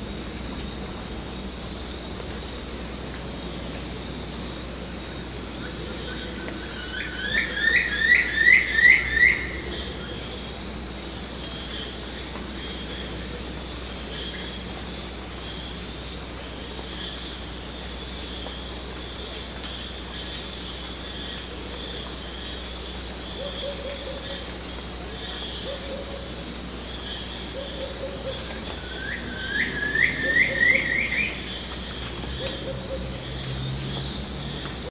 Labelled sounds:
Northern Barred Woodcreeper (Dendrocolaptes sanctithomae)
- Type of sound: song